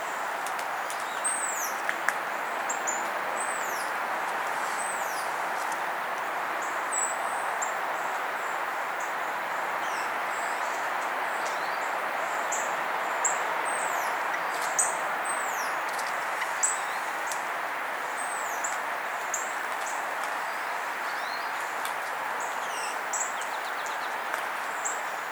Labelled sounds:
Buff-bellied Hummingbird (Amazilia yucatanensis)